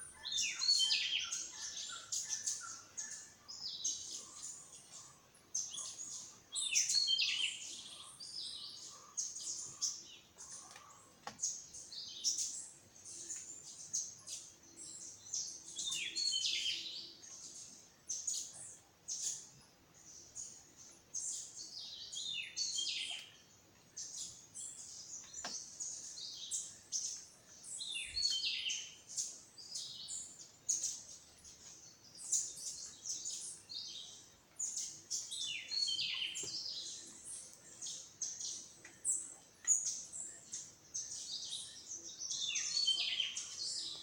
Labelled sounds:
Tawny-crested Tanager (Tachyphonus delatrii)
- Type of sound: song